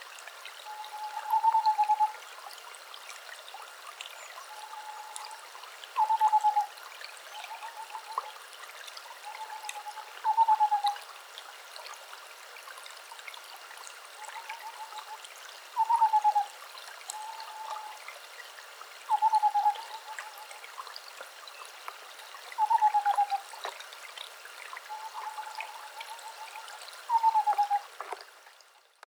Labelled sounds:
White-browed Scimitar Babbler (Pomatorhinus schisticeps)
- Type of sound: song